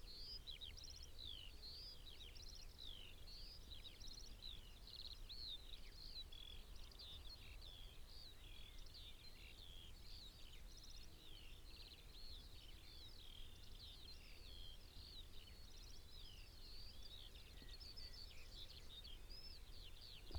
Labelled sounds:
Eurasian Skylark (Alauda arvensis)
- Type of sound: song